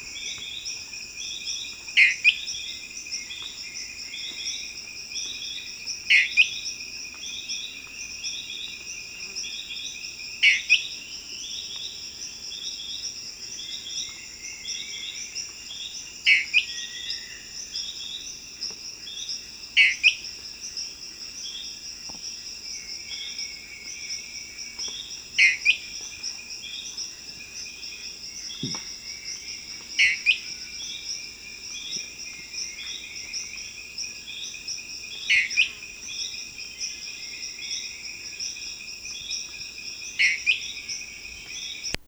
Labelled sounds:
Dwarf Tyrant-Manakin (Tyranneutes stolzmanni)
- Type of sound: song